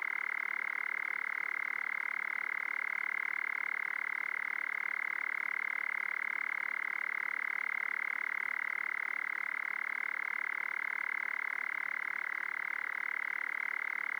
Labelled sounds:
Long-tailed Nightjar (Caprimulgus climacurus)
- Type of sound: song